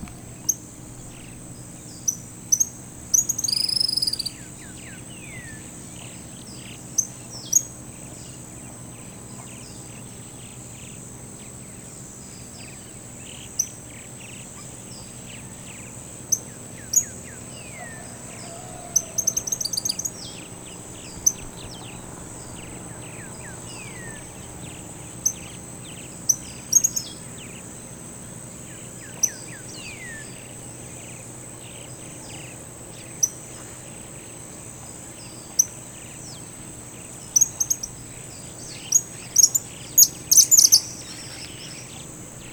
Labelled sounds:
Cattle Tyrant (Machetornis rixosa)
- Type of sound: song
- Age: adult
- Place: Punchana (near Iquitos), Maynas, Loreto, Peru
- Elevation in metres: 90
- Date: 2023-07-28 08:30
- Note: Especie fue observada y grabada a 1 m de altura del suelo, junto a un bosque secundario al costado de una estanque abandonado. Se observó alimentándose de insectos y con comportamiento agresivo con otras especies como Tyrannus melancholicus, Sporophila castaneiventris, entre otras especies comunes de bosque secundario